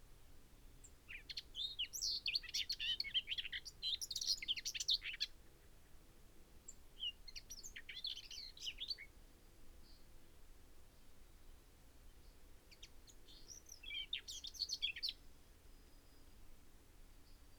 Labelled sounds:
Common Whitethroat (Curruca communis)
- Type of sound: song